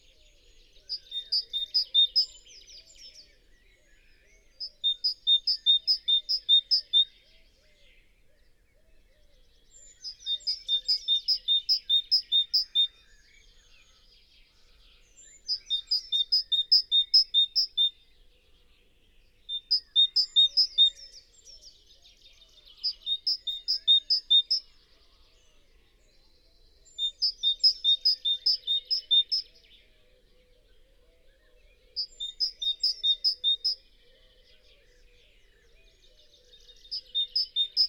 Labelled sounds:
Great Tit (Parus major)
- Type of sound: song